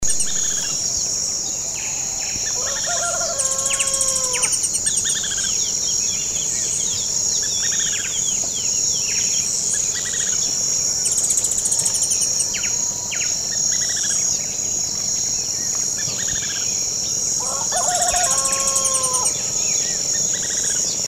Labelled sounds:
Green-tailed Goldenthroat (Polytmus theresiae)
- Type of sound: song
- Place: San Lorenzo, Loreto, Peru
- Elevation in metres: 160
- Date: 2013-06-10 06:30